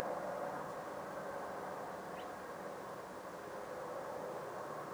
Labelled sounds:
Spotted Crake (Porzana porzana)
- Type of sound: call, flight call, nocturnal flight call
- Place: Résidence Bichat (near Châlons-en-Champagne), Marne, Grand Est, France
- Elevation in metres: 90
- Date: 2024-04-03 00:00